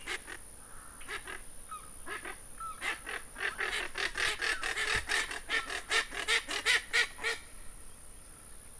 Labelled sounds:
Crested Caracara (Caracara plancus)
- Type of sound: call
- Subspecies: plancus
- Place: Pouso Alegre, Mato Grosso, Brazil
- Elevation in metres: 120
- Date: 2017-07-20 09:45
- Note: Three birds